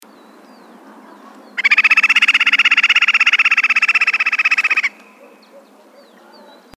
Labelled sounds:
Andean Flicker (Colaptes rupicola)
- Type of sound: song
- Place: Chucuita, Lake Titicaca, Puno, Peru
- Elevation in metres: 3850
- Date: 2009-11-04 10:30